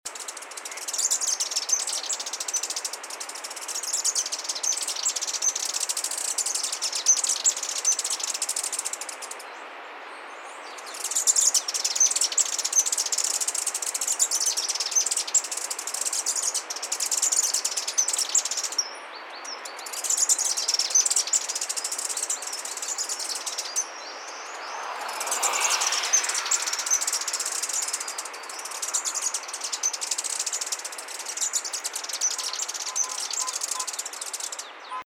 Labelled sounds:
Superciliaried Hemispingus (Thlypopsis superciliaris)
- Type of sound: duet, song
- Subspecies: chrysophrys
- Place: SW of Santo Domingo, Merida State, Venezuela
- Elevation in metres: 2800
- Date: 2008-01-22 07:00
- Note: Natural song duet of a pair perched very close to one another about 8-10m up in short-stature roadside woodland